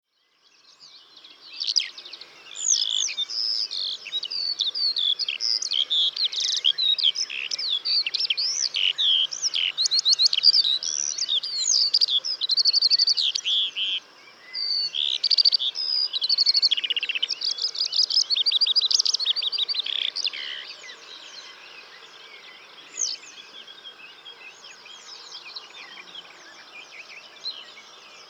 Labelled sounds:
Eurasian Skylark (Alauda arvensis)
- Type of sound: song
- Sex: male
- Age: adult
- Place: Embalse da Fervenza, Brandomil, Zas, Galicia, Spain
- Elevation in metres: 280
- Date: 2023-06-04 13:00
- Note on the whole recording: Singing from the ground short phrases and at 1.06 begin the flightsong and come back again to the ground in the same place